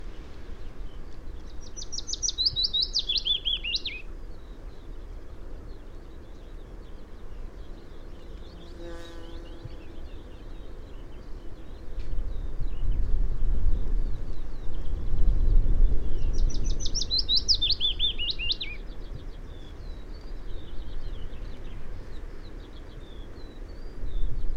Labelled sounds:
Willow Warbler (Phylloscopus trochilus)
- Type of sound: song
- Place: Derrynafinnia, County Cork, Ireland
- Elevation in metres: 0
- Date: 2021-04-17 10:00